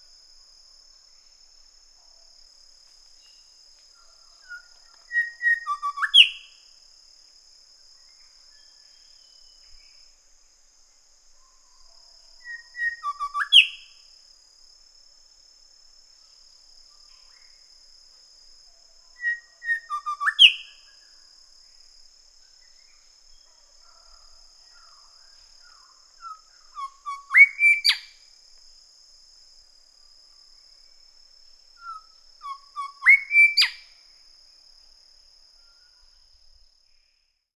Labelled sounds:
Arafura Shrikethrush (Colluricincla megarhyncha)
- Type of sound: song